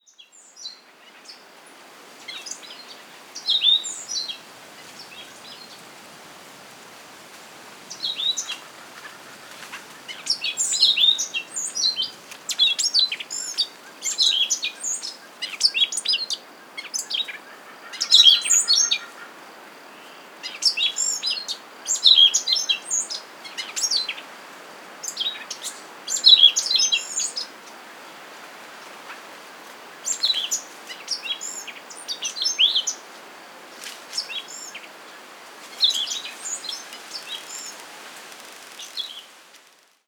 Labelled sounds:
Orange-billed Nightingale-Thrush (Catharus aurantiirostris)
- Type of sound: song
- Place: Hornito, Gualaca, Provincia de Chiriquí, Panama
- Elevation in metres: 1200
- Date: 2020-03-16 16:00